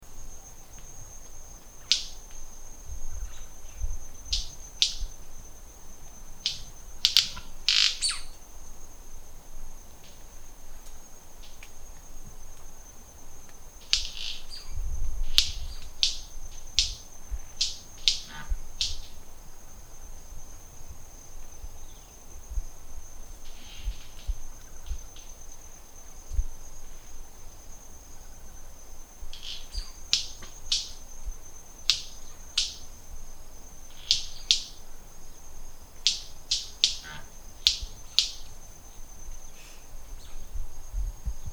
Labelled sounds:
White-bearded Manakin (Manacus manacus)
- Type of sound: call
- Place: Estação Veracruz, Porto Seguro, BA, Brazil
- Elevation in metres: 70
- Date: 2012-05-13 06:30
- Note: FNJV 29810 - Casa da Floresta